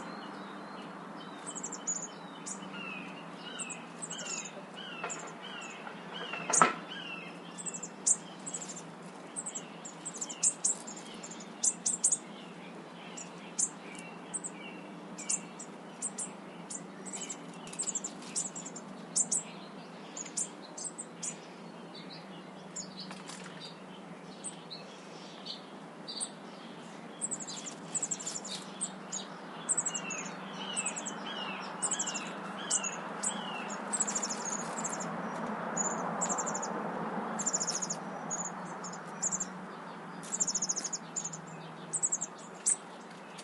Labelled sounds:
American Bushtit (Psaltriparus minimus)
- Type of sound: call